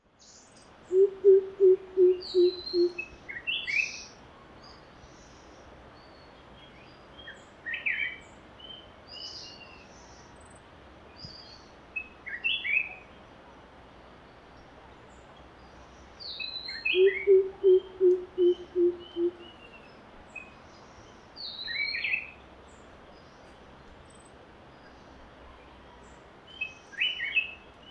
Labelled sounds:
Greater Coucal (Centropus sinensis)
- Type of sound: song
- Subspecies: intermedius
- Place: Tad Fane, Paksong KM38, Champasak, Laos
- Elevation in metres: 950
- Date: 2024-03-10 10:30